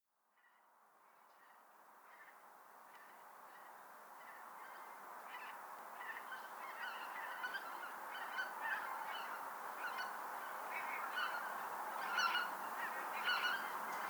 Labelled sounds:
Greater White-fronted Goose (Anser albifrons)
- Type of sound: call, nocturnal flight call
- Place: Ida Gerhard, Netherlands
- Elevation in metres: 10
- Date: 2021-11-17 20:48
- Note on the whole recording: large flock passing over the garden